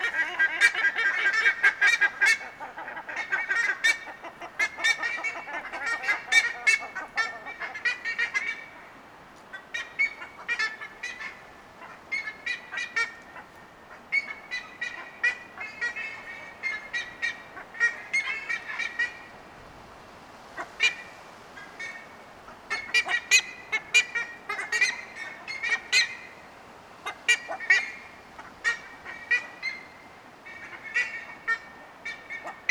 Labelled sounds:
Black-faced Ibis (Theristicus melanopis)